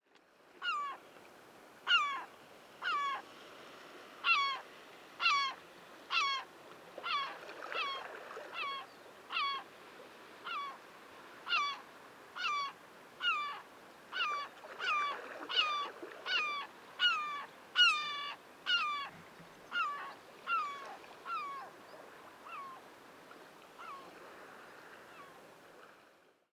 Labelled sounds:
European Herring Gull (Larus argentatus)
- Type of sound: alarm call, flight call
- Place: Sääre, Saaremaa Parish, Saare County, Estonia
- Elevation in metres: 0
- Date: 2022-10-27 09:00